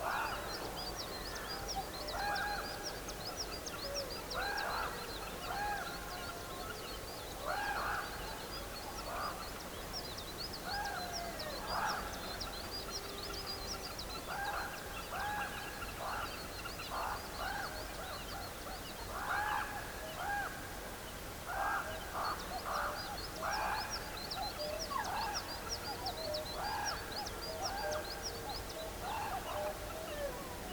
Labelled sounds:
Northern Raven (Corvus corax)
- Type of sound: begging call